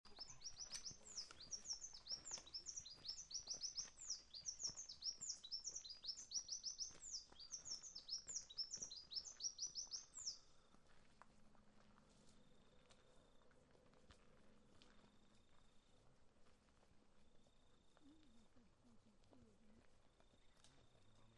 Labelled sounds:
Spectacled Whitestart (Myioborus melanocephalus)
- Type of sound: song
- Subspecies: bolivianus
- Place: Corani Aqueduct Road, Cochabamba, Bolivia
- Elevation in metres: 2600
- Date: 2016-09-13 08:00
- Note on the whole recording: Two bursts of song, followed by a couple of much shorter and lower-intensity snatches of song